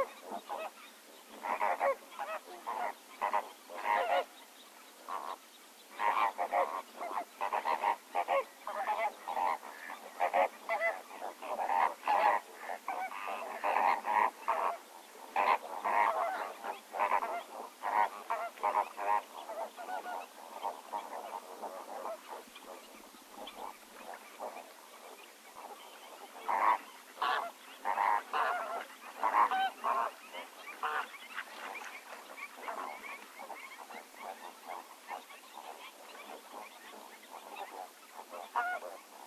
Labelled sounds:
Greater Flamingo (Phoenicopterus roseus)
- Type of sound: call